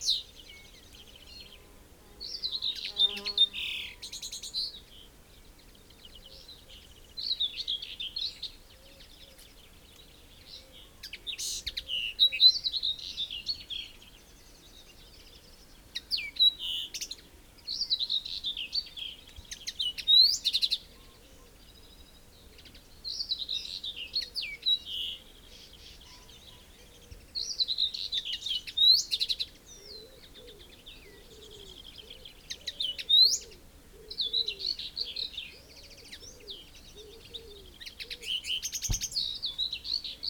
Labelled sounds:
Common Linnet (Linaria cannabina)
- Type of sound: song